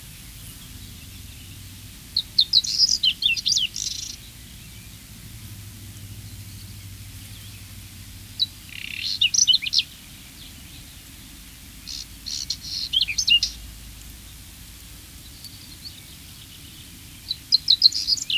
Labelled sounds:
Whinchat (Saxicola rubetra)
- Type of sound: song